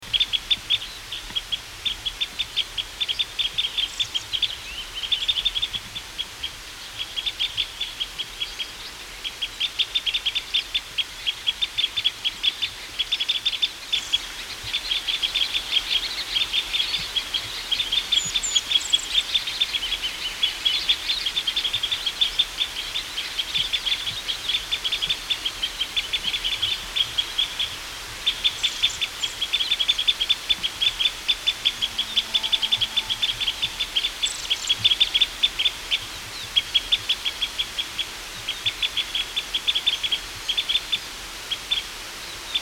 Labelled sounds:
Red Crossbill (Loxia curvirostra)
- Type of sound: call
- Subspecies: himalayensis
- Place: Dangchhu, old highway, Wangdue Phodrang, Bhutan
- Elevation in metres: 3400
- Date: 2019-11-11 09:16
- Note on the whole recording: Birds not seen but perhaps a flock of 5-6 birds